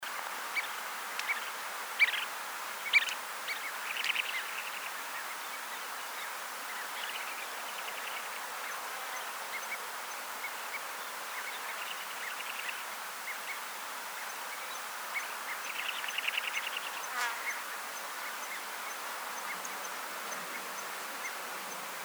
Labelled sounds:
Kentish Plover (Charadrius alexandrinus)
- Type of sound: call
- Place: Jin Tang Lake, Xiangshan District, Hsinchu City, Taiwan
- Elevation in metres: 0
- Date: 2014-05-08 18:29
- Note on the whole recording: This species was breeding here, with several pairs seen with recently-fledged young